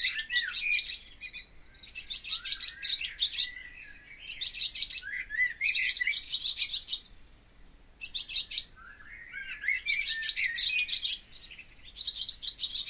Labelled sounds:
Barn Swallow (Hirundo rustica)
- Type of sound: song